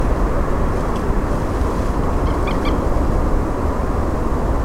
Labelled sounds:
Common Moorhen (Gallinula chloropus)
- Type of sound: flight call, nocturnal flight call
- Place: Great Britain (near Winchester), Hampshire, England, United Kingdom
- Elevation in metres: 40
- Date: 2019-10-29 21:30